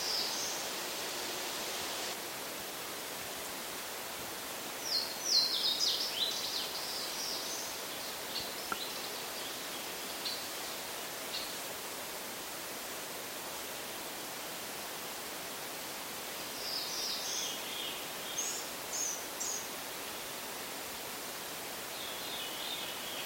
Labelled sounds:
Black-throated Blue Warbler (Setophaga caerulescens)
- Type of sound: song